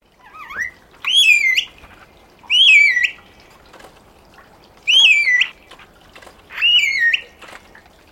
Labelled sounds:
Tristram's Starling (Onychognathus tristramii)
- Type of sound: call
- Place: En Ged, Israel
- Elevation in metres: -30
- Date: 2009-02-26 07:00